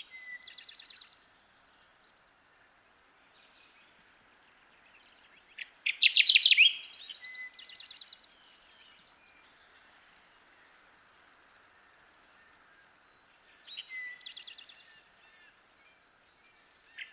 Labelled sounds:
Kirtland's Warbler (Setophaga kirtlandii)
- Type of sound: song